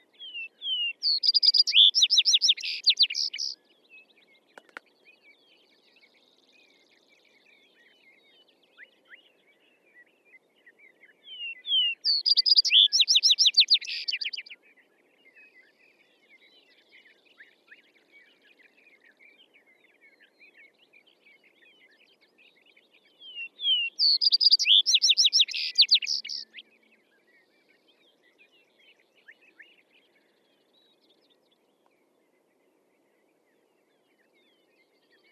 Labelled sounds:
Vesper Sparrow (Pooecetes gramineus)
- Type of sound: song